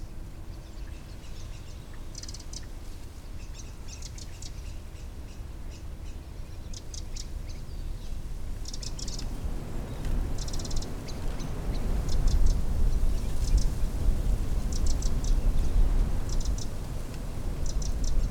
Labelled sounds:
Eurasian Wren (Troglodytes troglodytes)
- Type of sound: call